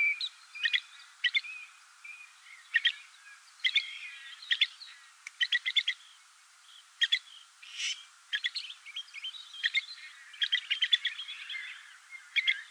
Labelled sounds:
Great Grey Shrike (Lanius excubitor)